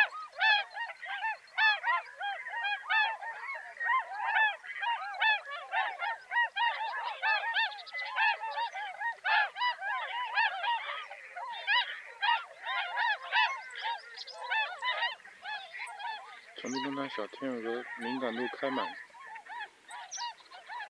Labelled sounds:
Tundra Swan (Cygnus columbianus)
- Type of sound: call